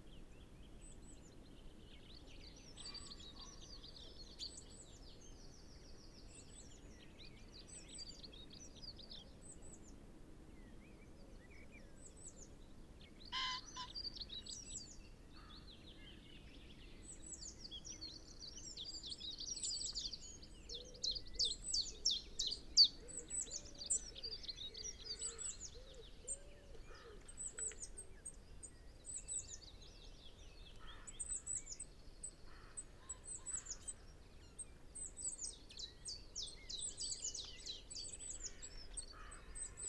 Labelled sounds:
Common Chiffchaff (Phylloscopus collybita)
- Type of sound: song